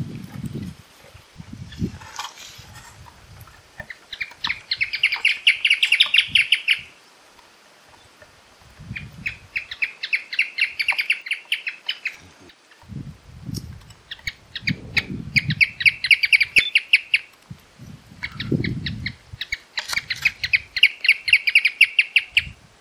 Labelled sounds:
Band-tailed Hornero (Furnarius figulus)
- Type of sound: song